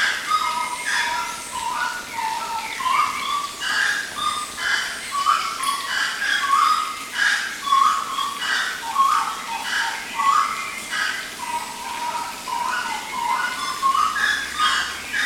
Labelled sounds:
Grey-cowled Wood Rail (Aramides cajaneus)
- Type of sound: canto